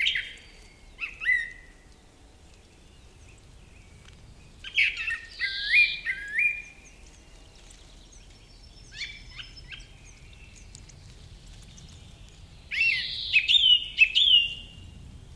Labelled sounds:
Song Thrush (Turdus philomelos)
- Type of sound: song